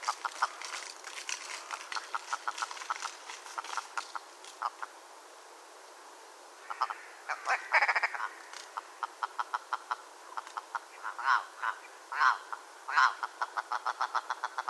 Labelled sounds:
Willow Ptarmigan (Lagopus lagopus)